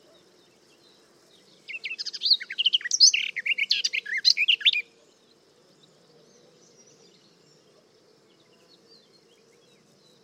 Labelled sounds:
Garden Warbler (Sylvia borin)
- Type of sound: song